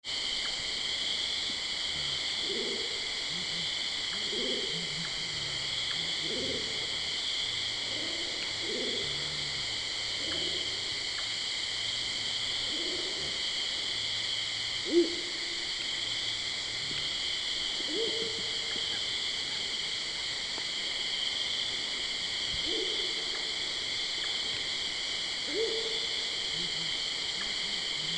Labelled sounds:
Spotted Wood Owl (Strix seloputo)
- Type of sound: song
- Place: Prey Veng, Preah Vihear, Cambodia
- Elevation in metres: 90
- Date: 2012-12-26 00:30